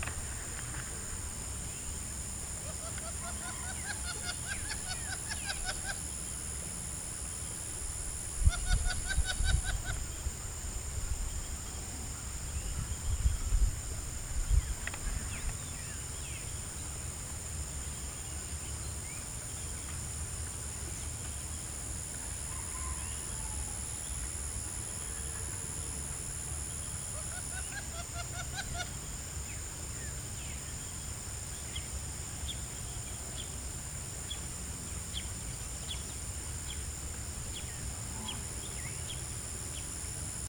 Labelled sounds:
Wattled Jacana (Jacana jacana)
- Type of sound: song